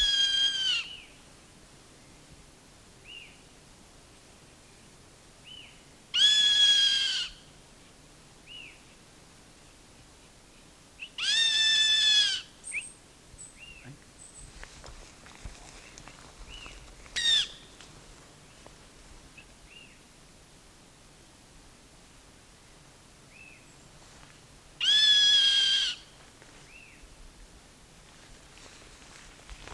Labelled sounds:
White-throated Hawk (Buteo albigula)
- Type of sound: call